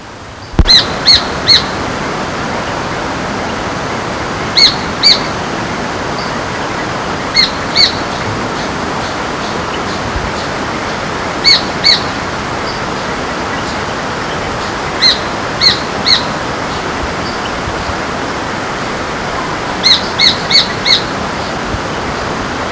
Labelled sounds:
Black-billed Treehunter (Thripadectes melanorhynchus)
- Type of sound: call
- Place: San Pedro (i.e. Cock of the Rock Lodge), Manu Road (1500-1700), Peru
- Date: 2001-10-15
- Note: series of calls. Habitat: Montane forest (>1000 m asl), Roadside. Ref: CR01A194 Previously uploaded in error as T. holostictus